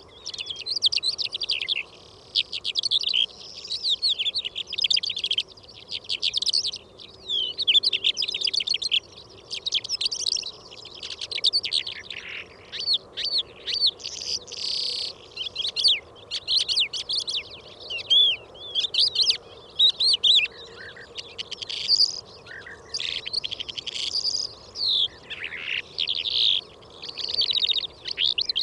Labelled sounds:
Calandra Lark (Melanocorypha calandra)